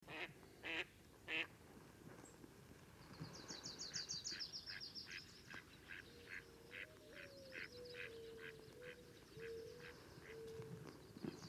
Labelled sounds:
Mexican Duck (Anas diazi)
- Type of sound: call
- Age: adult
- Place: San Simon Cienega, Cochise County, Arizona, United States
- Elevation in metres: 1100
- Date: 2020-03-28 07:47
- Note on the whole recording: pair in flight doing a couple of circles around me; briefly off mic when I was twisted around too far!; calls after 0:34 are a different type, quiet conversational within the pair